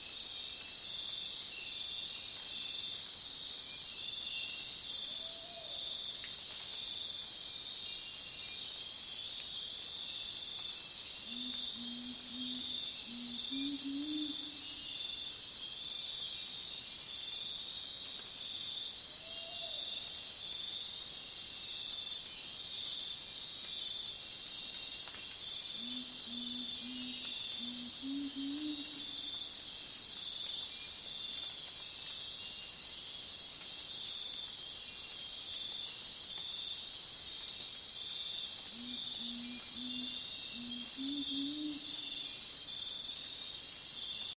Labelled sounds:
Nocturnal Curassow (Nothocrax urumutum)
- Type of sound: song